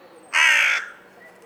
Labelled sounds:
Hooded Crow (Corvus cornix)
- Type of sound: call
- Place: Berlin-Kreuzberg, Germany
- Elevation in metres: 40
- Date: 2024-03-06 16:23